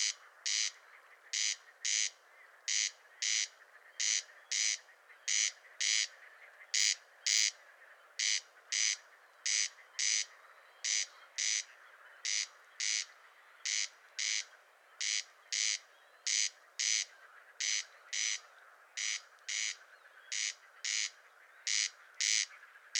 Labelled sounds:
Corn Crake (Crex crex)
- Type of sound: song